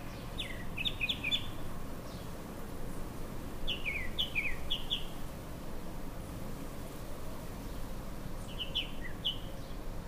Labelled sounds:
Tropical Mockingbird (Mimus gilvus)
- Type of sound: song